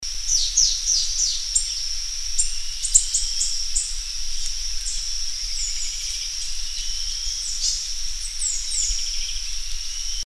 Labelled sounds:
Stripe-headed Rhabdornis (Rhabdornis mystacalis)
- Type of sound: call
- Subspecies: minor
- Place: nr Milan waterfall, Taft, Samar NP, Eastern Visayas, Philippines
- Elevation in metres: 130
- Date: 2020-02-26 09:35
- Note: high pitched calls at 1.5s to 4s In mixed bird flock